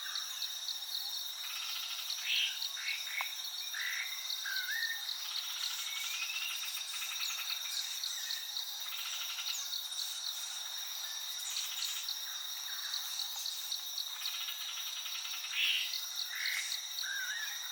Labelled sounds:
Toro Olive Greenbul (Phyllastrephus hypochloris)
- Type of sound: song
- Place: Mainaro, Kibale National Park, Kamwenge, Western Region, Uganda
- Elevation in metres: 1200
- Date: 2013-03-16 07:30